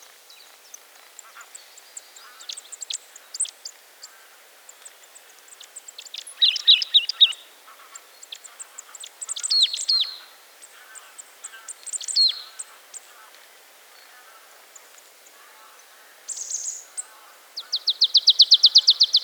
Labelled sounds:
Marsh Tit (Poecile palustris)
- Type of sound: song
- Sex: female, male
- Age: adult
- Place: Mecklenburg-Vorpommern (near Greifswald), Mecklenburg-Vorpommern, Germany
- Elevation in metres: 0
- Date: 2021-04-19 17:00
- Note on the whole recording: The couple was in courtship in poplar trees. Tascam DR-100 MKiii + 40cm parabolic mic; The pause @2:25 is in reality about 20s; wav: 48kHz 24bit; 3m03s; mp3: 320kbps; HP 1000Hz 12dB; 3m03s